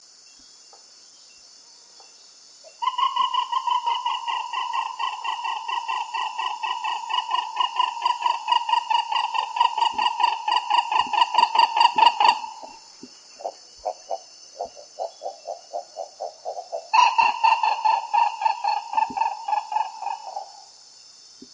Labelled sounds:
Green Ibis (Mesembrinibis cayennensis)
- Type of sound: flight call
- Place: Montsinéry-Tonnegrande, Port-Inini, French Guiana
- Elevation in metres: 10
- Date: 2018-06-14 18:30